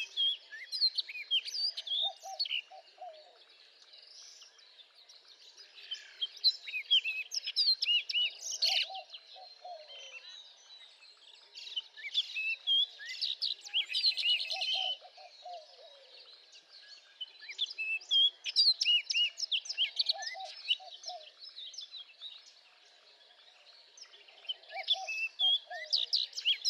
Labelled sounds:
Orchard Oriole (Icterus spurius)
- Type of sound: song